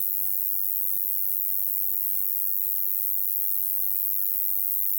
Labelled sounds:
Large Conehead (Ruspolia nitidula)
- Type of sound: calling song
- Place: (Castilla y León: Avila) Rio Tiétar, 3 km S Ramacastañas 18 july 2019 loc 2, Spain
- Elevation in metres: 375
- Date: 2019-07-23 23:16